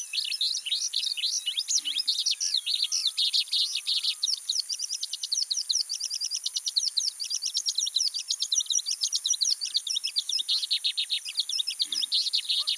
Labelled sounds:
Oriental Skylark (Alauda gulgula)
- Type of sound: song